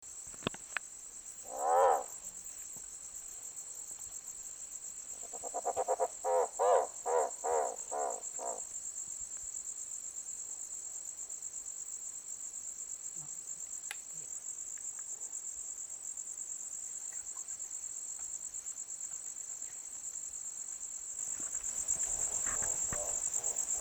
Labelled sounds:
Chaco Owl (Strix chacoensis)
- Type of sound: call
- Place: Matacos, Formosa, Argentina
- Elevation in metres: 180
- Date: 2017-09-20 19:00
- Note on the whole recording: Same Chaco Owl as XC391607 but 10 minutes later when it called again. It is sitting 8 meters high in medium-sized tree in Reserva Natural Formosa, 25 meters off gravel road south of Ingeneiro Juarez. Owl is about 10 meters distant from path. After first two calls, a second Owl calls three times from a more distant location, probably 20 to 30 meters away